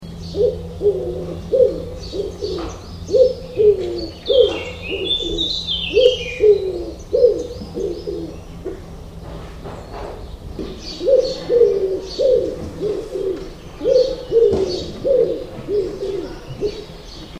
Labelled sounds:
Common Wood Pigeon (Columba palumbus)
- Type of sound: song
- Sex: male
- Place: Bocchigliero, Cosenza, Calabria, Italy
- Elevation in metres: 850
- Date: 2015-07-13 05:30
- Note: Atypical song